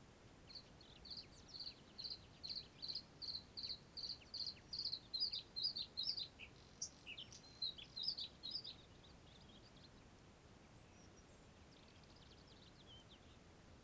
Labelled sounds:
Bluethroat (Luscinia svecica)
- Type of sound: song